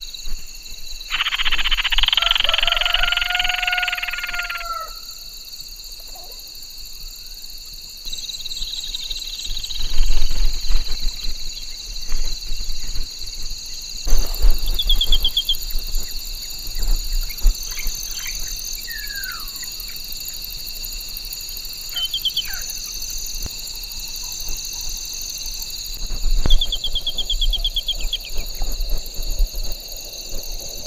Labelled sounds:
Grey-breasted Crake (Laterallus exilis)
- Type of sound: call, song
- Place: Km 305.5, Carretera Fronteriza, Mexico
- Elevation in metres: 166
- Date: 2010-03-27 18:00
- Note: one close song, one distant song, and some call notes edited together in one cue